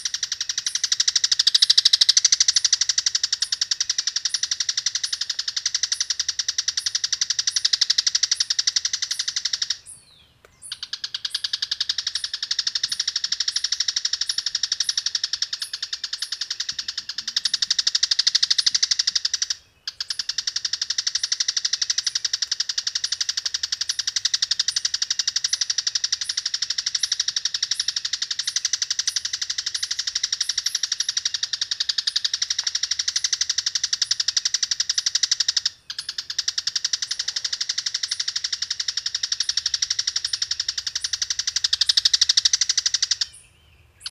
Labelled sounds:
Flammulated Treehunter (Thripadectes flammulatus)
- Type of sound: call